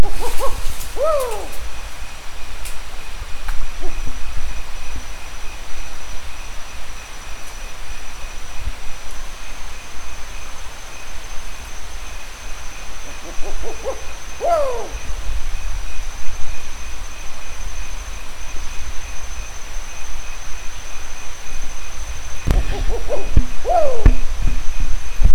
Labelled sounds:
Black-banded Owl (Strix huhula)
- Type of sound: alarm call, song
- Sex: female, male
- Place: Av. Barao Do Rio Branco (07585) (near Aparecida de Goiânia), Aparecida de Goiânia, Goiás, Brazil
- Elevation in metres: 850
- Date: 2022-05-14 04:00